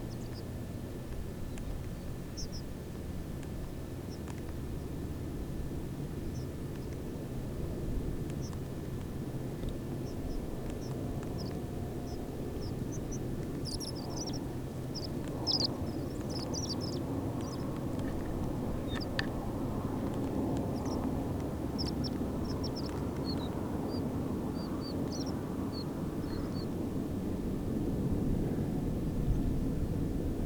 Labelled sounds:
Temminck's Lark (Eremophila bilopha)
- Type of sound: call
- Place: Province de Tinghir, Drâa-Tafilalet, Morocco
- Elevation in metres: 1500
- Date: 2014-03-23 11:48
- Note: Flock of 20